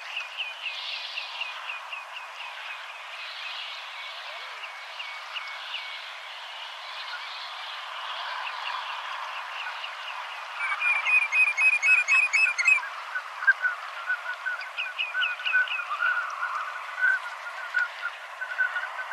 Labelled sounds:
Common Scoter (Melanitta nigra)